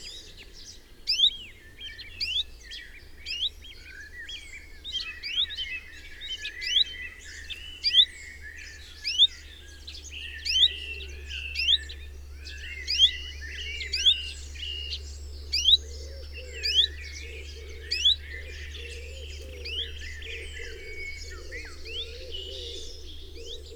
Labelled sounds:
Common Chiffchaff (Phylloscopus collybita)
- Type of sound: call
- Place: Ryedale District (near West Lutton), North Yorkshire, England, United Kingdom
- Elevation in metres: 100
- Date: 2018-06-09 06:46